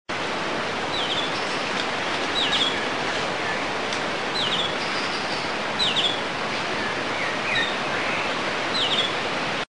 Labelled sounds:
Guianan Tyrannulet (Zimmerius acer)
- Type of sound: song
- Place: Parque Dois Irmãos, Recife, Pernambuco, Brazil
- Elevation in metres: 0
- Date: 2004-12-26 08:00
- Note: undergrowth, at forest edge